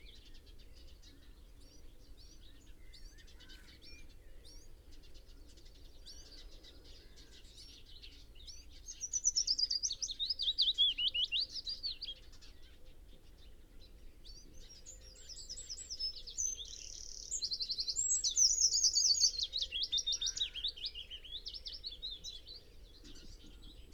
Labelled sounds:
Willow Warbler (Phylloscopus trochilus)